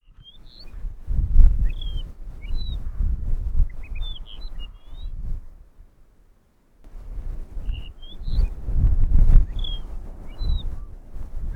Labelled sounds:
Dupont's Lark (Chersophilus duponti)
- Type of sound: song
- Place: Campo de Belchite (near Quinto), Zaragoza, Aragon, Spain
- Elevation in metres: 260
- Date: 2013-04-27 20:00